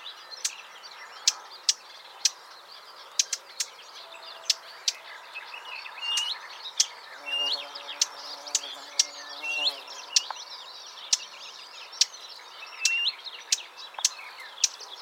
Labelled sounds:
Common Whitethroat (Curruca communis)
- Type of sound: call